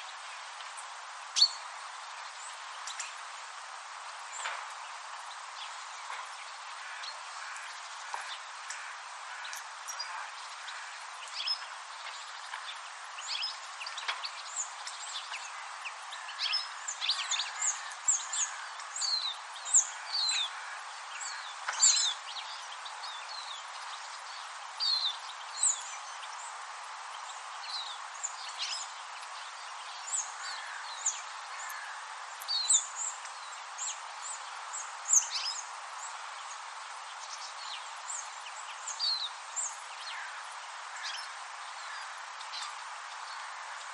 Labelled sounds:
Hawfinch (Coccothraustes coccothraustes)
- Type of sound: call